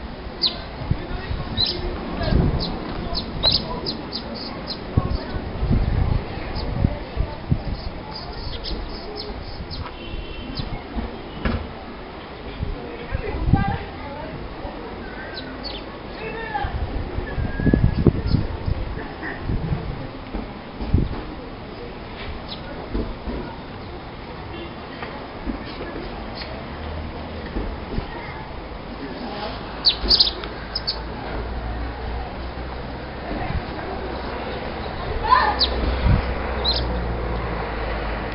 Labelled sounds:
Iago Sparrow (Passer iagoensis)